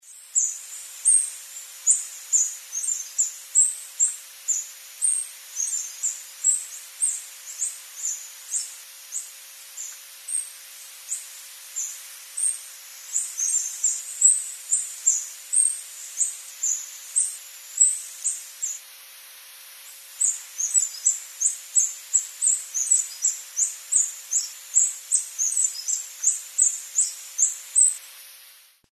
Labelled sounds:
Stripe-throated Hermit (Phaethornis striigularis)
- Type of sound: song
- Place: Mombacho, Nicaragua
- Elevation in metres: 900
- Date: 2002-10-10 07:00